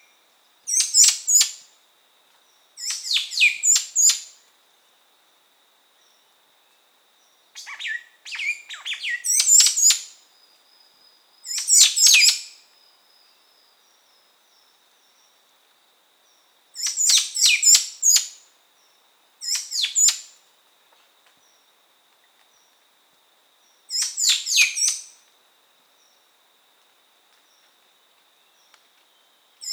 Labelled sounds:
Malia (Malia grata)
- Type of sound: call